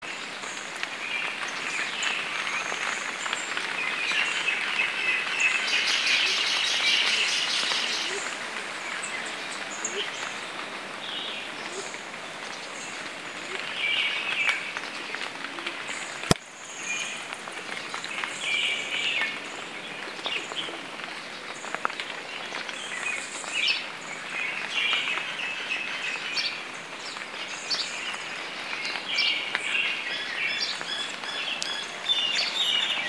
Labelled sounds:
Common Myna (Acridotheres tristis)
- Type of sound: call, song
- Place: Curepipe, Plaines Wilhems, Mauritius
- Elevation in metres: 600
- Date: 2014-11-18 08:30